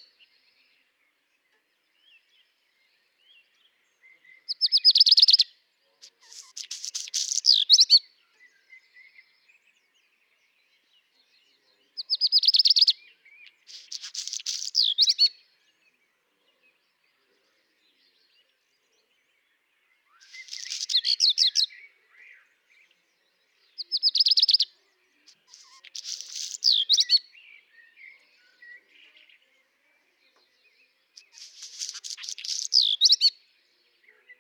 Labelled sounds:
Black Redstart (Phoenicurus ochruros)
- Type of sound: song